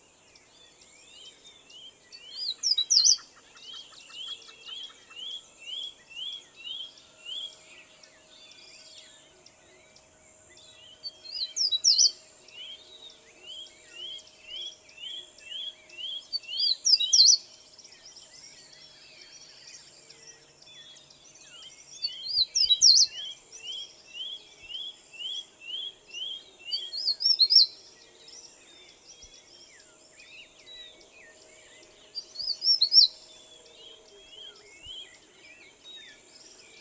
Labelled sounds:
Isthmian Wren (Cantorchilus elutus)
- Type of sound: song
- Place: Corregimiento de Cristóbal (near Gamboa), Colon, Colon, Panama
- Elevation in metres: 30
- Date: 2013-04-05 06:00